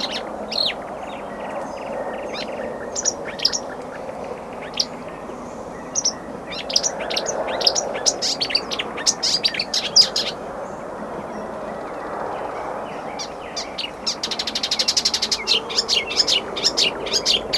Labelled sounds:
Marsh Warbler (Acrocephalus palustris)
- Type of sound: song